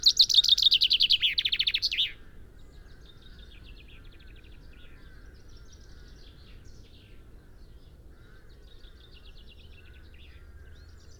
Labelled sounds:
Common Chaffinch (Fringilla coelebs)
- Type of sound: song
- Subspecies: coelebs
- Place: Ryedale District (near West Heslerton), North Yorkshire, England, United Kingdom
- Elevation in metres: 170
- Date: 2018-03-14 06:13